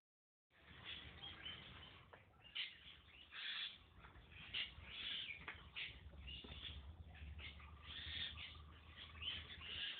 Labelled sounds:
Malabar Starling (Sturnia blythii)
- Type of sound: call
- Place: Mallapuzhassery, Pathanamthitta, Kerala, India
- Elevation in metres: 10
- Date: 2017-06-07 07:30
- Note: A huge flock of about 25 birds was noisily foraging on a peepul tree